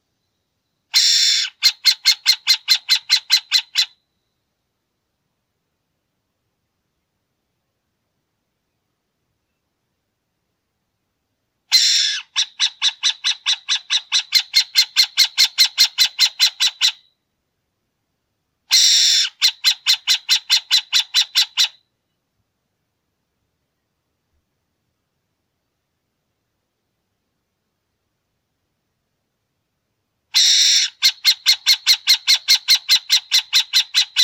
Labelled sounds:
Burrowing Owl (Athene cunicularia)
- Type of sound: aberrant, alarm call
- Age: adult
- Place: Alto Selva Alegre (Quebrada Paraisito, Near Chili River), Arequipa, Arequipa, Peru
- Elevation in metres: 2500
- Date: 2020-05-25 17:00
- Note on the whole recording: There was initially one individual who was flying around us. Then another one showed up. Both of them were like making my dog run away. The sound was recorded while one of them was over a rock looking at me and me dog. The bird looked like a bit upset and pushing us to be out of its territory. The bird and I were around 5 meter apart